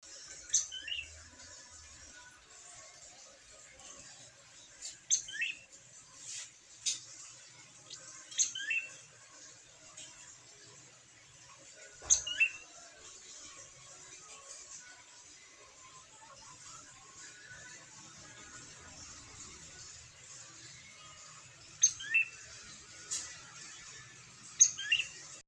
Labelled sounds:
Groove-billed Ani (Crotophaga sulcirostris)
- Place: Los Esteros (near Manta), Manta, Manabí, Ecuador
- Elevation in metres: 20
- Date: 2022-06-26 11:49